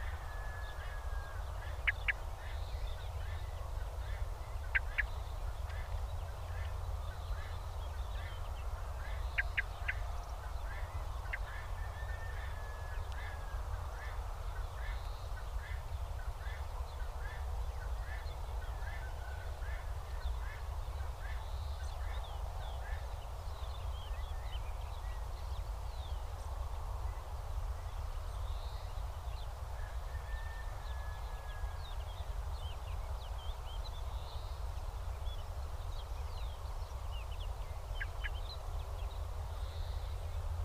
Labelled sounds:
Common Blackbird (Turdus merula)
- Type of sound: call